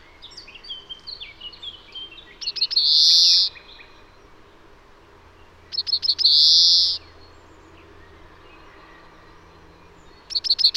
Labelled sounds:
European Greenfinch (Chloris chloris)
- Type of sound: song